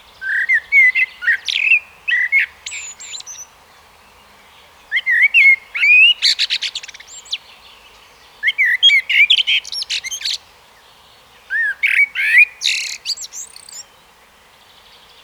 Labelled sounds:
Common Blackbird (Turdus merula)
- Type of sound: song